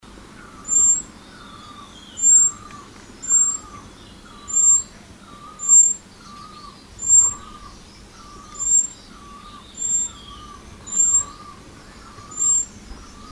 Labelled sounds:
Rufous-bellied Niltava (Niltava sundara)
- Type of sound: song
- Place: jim corbett national park, India
- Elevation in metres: 600
- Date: 2012-05-23